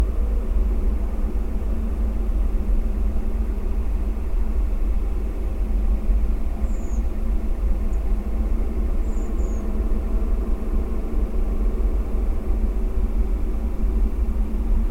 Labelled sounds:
Common Blackbird (Turdus merula)
- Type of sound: nocturnal flight call
- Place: Great Britain, North Yorkshire, England, United Kingdom
- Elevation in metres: 30
- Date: 2020-10-14 01:00
- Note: Blackbird, Redwing and Song Thrush calls during autumn migration